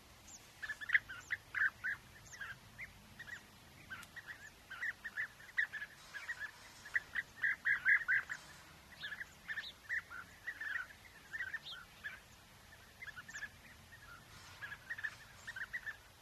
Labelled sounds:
European Bee-eater (Merops apiaster)